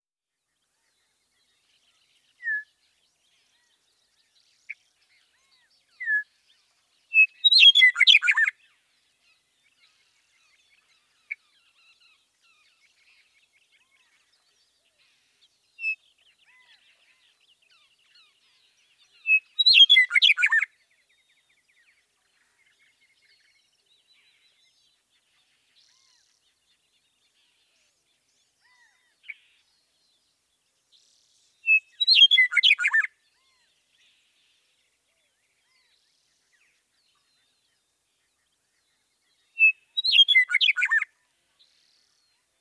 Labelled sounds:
Western Meadowlark (Sturnella neglecta)
- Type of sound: call, song
- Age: adult
- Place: Proctor Valley Rd, San Diego County, California, United States
- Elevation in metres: 170
- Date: 2023-06-14 06:05
- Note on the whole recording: faint singing as it flew off